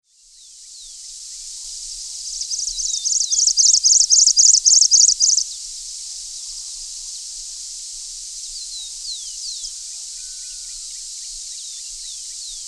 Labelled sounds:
Carbonated Sierra Finch (Porphyrospiza carbonaria)
- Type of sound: song
- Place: Puerto Madryn, Chubut, Argentina
- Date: 2003-11-29